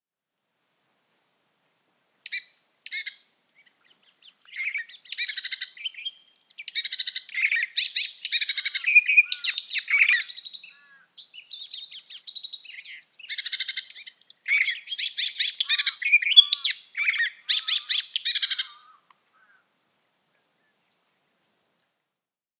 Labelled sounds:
Redthroat (Pyrrholaemus brunneus)
- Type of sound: song
- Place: Mount Gibson Sanctuary, Western Australia, Australia
- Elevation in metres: 340
- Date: 2017-08-04 07:00
- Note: Song with mimicry